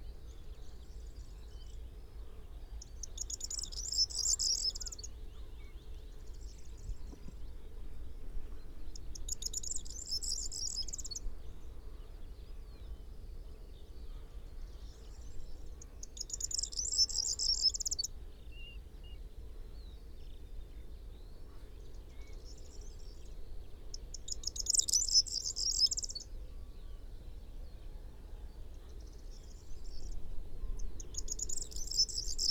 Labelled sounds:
Corn Bunting (Emberiza calandra)
- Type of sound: song